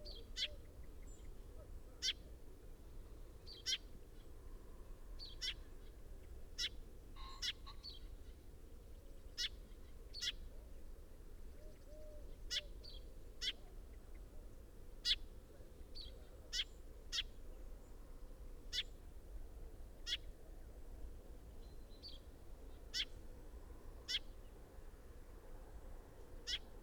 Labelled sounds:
Eurasian Tree Sparrow (Passer montanus)
- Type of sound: call